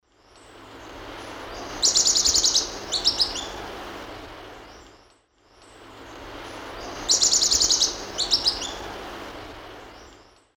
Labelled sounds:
Rufous-browed Tyrannulet (Phylloscartes superciliaris)
- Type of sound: call, song
- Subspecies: griseocapillus
- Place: Zamora-Chinchipe: below Chinapinza, Ecuador
- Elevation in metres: 1900